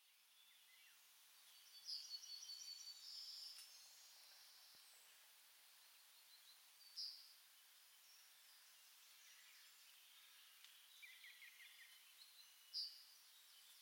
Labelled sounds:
Yellowhammer (Emberiza citrinella)
- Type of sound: call, song
- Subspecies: citrinella
- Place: Prodon, Grilly, Ain, France
- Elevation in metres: 480
- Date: 2015-07-05 08:00